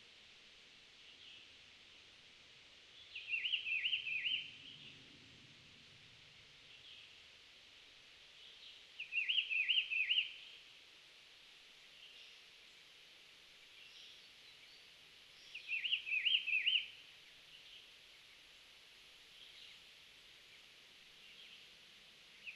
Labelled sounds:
Rufous-browed Peppershrike (Cyclarhis gujanensis)
- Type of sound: song